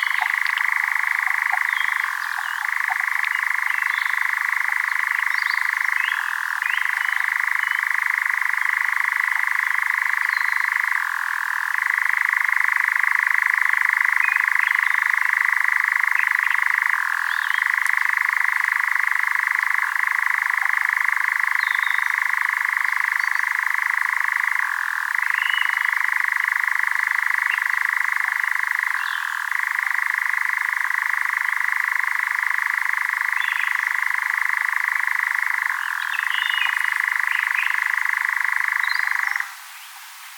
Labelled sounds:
European Nightjar (Caprimulgus europaeus)
- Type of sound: song